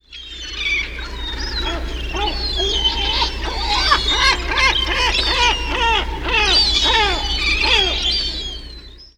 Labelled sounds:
Great Black-backed Gull (Larus marinus)
- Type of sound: song
- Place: Træna, Nordland, Norway
- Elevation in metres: 0
- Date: 2015-08-23 13:00